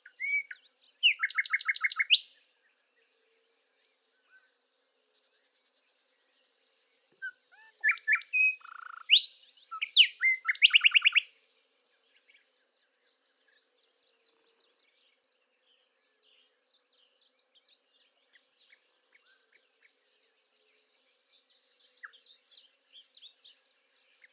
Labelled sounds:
Sinaloa Wren (Thryophilus sinaloa)
- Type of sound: song